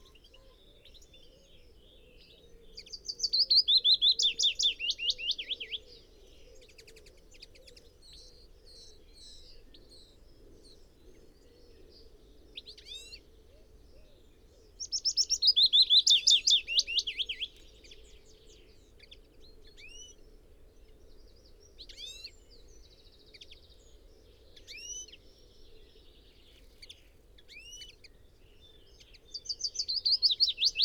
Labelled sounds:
Willow Warbler (Phylloscopus trochilus)
- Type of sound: song
- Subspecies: trochilus
- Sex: male
- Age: adult
- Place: Ryedale District (near West Lutton), North Yorkshire, England, United Kingdom
- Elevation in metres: 90
- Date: 0202-05-07 08:26